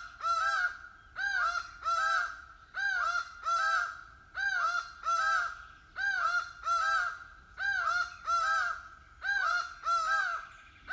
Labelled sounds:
Laughing Falcon (Herpetotheres cachinnans)
- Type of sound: duet